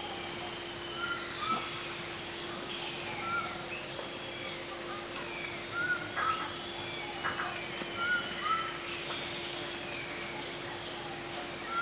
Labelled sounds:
Large-headed Flatbill (Ramphotrigon megacephalum)
- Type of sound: call